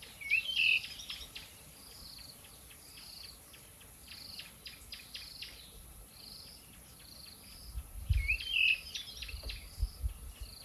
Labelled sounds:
Kurrichane Thrush (Turdus libonyana)
- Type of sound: song